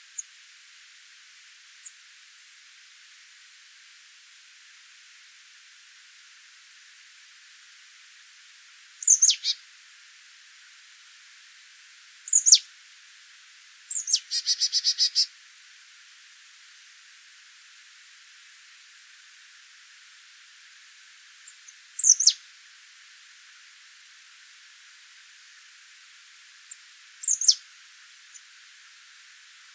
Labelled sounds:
Marsh Tit (Poecile palustris)